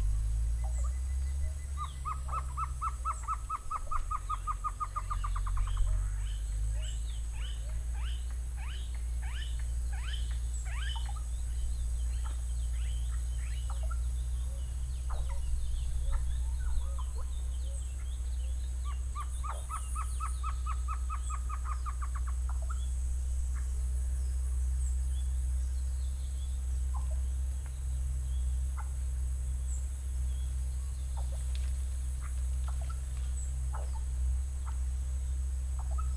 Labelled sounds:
Great Antshrike (Taraba major)
- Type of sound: song